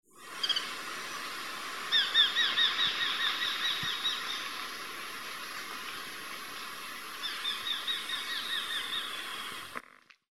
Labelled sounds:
Bat Falcon (Falco rufigularis)
- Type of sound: song
- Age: adult
- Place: Bocana de Puriscal, San José, Costa Rica
- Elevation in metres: 650
- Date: 2023-05-18 09:30